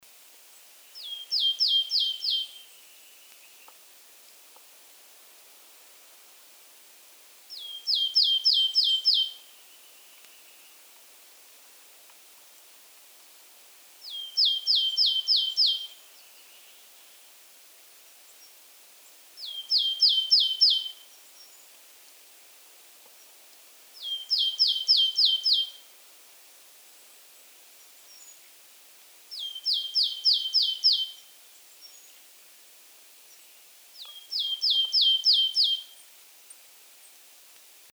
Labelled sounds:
Willow Tit (Poecile montanus)
- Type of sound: song
- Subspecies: baicalensis
- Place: Erdene, Ulaanbaatar (approx location), Mongolia
- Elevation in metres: 2000
- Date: 2019-05-20 09:29
- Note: [could not rule out Coal Tit, but think this is Willow]